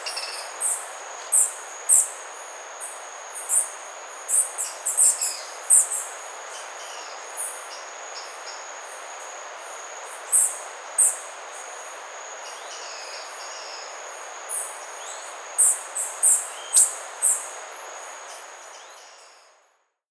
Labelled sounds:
Yellow-throated Bush Tanager (Chlorospingus flavigularis)
- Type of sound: call
- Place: Reserva Natural La Isla Escondida, Orito, Putumayo, Colombia
- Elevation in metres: 850
- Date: 2020-12-14 17:00